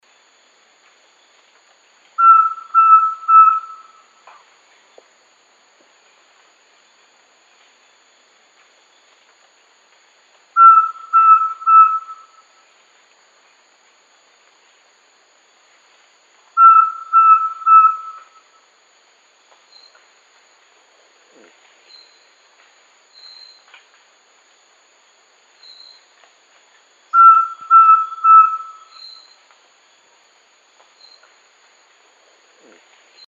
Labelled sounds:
East Brazilian Pygmy Owl (Glaucidium minutissimum)
- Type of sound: song
- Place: Estacao Veracel, Bahia, Brazil
- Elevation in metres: 70
- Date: 2011-08-07